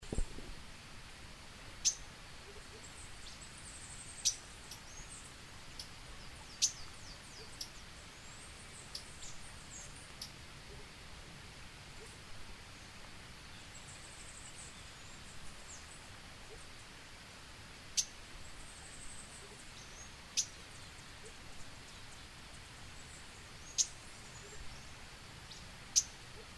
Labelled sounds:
Mourning Warbler (Geothlypis philadelphia)
- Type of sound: call
- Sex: female
- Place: Copacabana, Antioquia, Colombia
- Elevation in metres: 2000
- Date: 2016-01-29 07:35